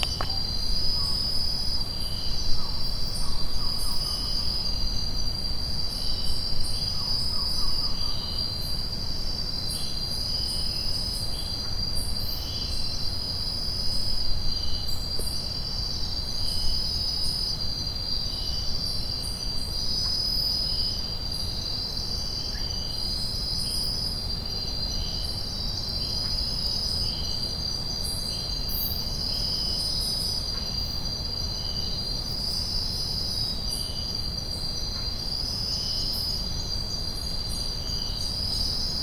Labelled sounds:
Philippine Frogmouth (Batrachostomus septimus)
- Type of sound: call
- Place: Sibaliw Research Station Panay, Philippines
- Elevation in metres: 800
- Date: 2017-03-17 19:00